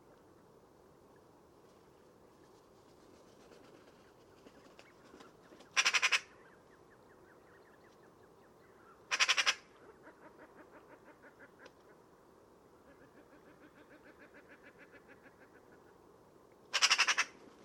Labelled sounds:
Eurasian Magpie (Pica pica)
- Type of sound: nocturnal call
- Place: Rossleague, Cork, County Cork, Ireland
- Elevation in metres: 10
- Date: 2022-12-25 21:40